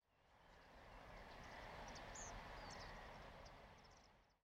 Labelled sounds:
Tree Pipit (Anthus trivialis)
- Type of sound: call
- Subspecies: trivialis
- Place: Ottenby, Öland, Sweden
- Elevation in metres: 0
- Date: 2023-09-10 10:00